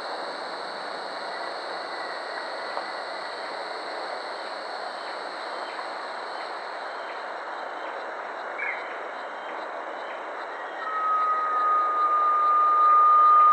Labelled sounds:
Black-crowned Pitta (Erythropitta ussheri)
- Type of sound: song